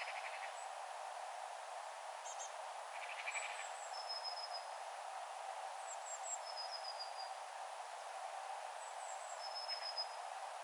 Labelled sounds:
Eurasian Magpie (Pica pica)
- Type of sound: call